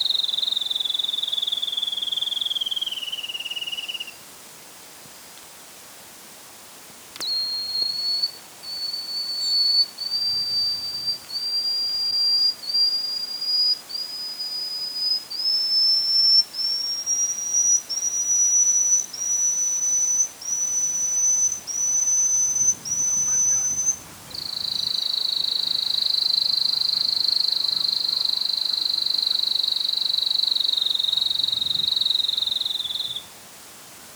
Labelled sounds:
Yellow-bellied Bush Warbler (Horornis acanthizoides)
- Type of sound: song